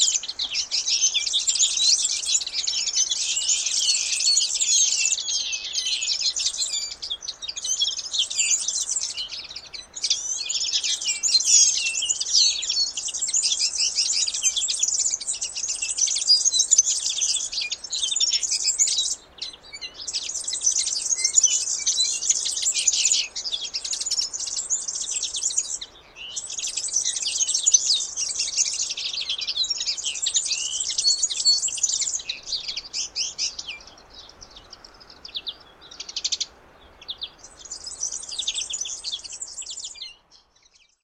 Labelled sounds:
Common Linnet (Linaria cannabina)
- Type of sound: song